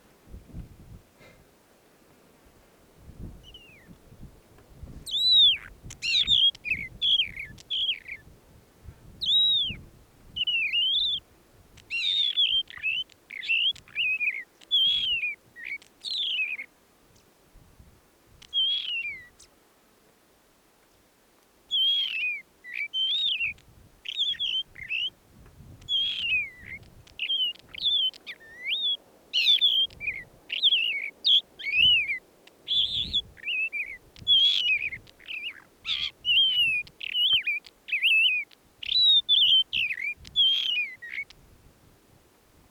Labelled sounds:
Sooty Chat (Myrmecocichla nigra)
- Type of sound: song